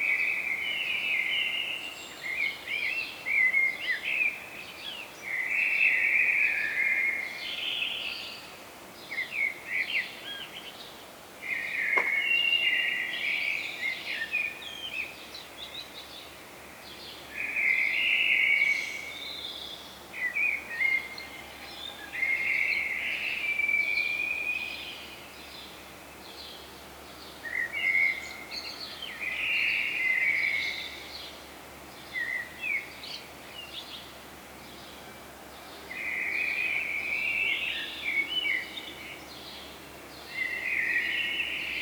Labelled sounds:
Common Blackbird (Turdus merula)
- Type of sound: song